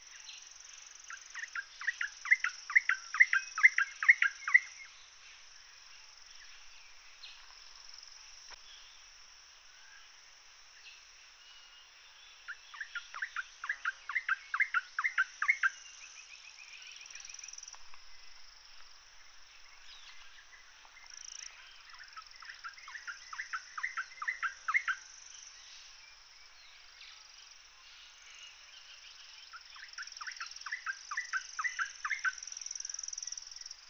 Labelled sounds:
Sclater's Wren (Campylorhynchus humilis)
- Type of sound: song